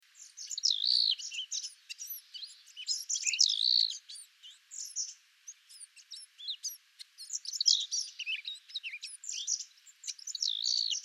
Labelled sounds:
Mexican Chickadee (Poecile sclateri)
- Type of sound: call, song
- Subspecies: eidos
- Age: adult
- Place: East Turkey Creek, Chiricahua Mountains, Coronado National Forest, Cochise County, Arizona, United States
- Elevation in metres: 1900
- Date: 2020-05-02 08:47
- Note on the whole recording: two birds present, primarily one vocalizing; 10-15 m up in oaks and Chihuahua Pines; interval shortened at 0:52 and 3:36; mostly Gurgle Song (Pieplow) early on, then increasingly various calls after 3:36; recording varies from fair to good; interval altered at 6:55, after which two pairs present with a 3-bird chase at one point, and most vocalizing by the pair not previously featured